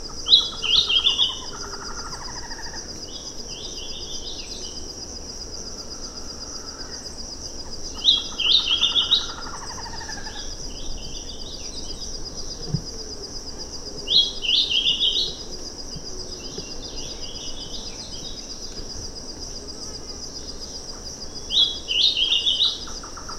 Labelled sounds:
Blue Bunting (Cyanocompsa parellina)
- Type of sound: song
- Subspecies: parellina
- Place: Chemuyil predio el venado Tulum, Quintana Roo, Mexico
- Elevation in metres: 10
- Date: 2018-06-28 09:00